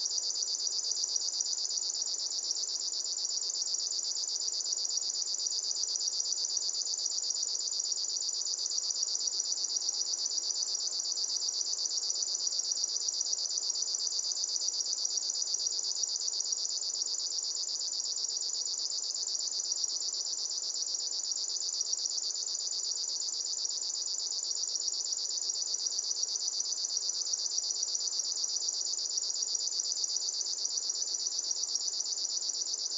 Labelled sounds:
River Warbler (Locustella fluviatilis)
- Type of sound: song